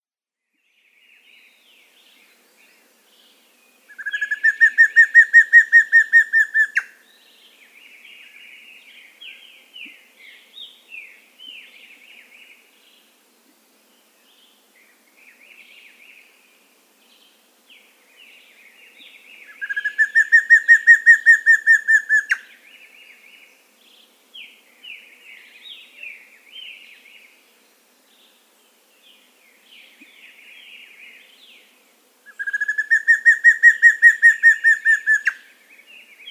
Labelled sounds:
Giant Antshrike (Batara cinerea)
- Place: Fazenda montes claros, Sao Jose dos Campos, state of Sao Paulo, Brazil
- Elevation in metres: 700
- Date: 2011-09-18 08:30